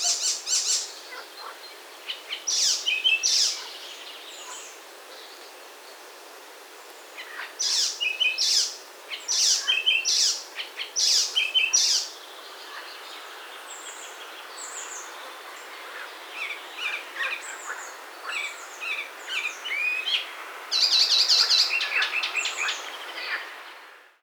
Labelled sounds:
Icterine Warbler (Hippolais icterina)
- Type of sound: song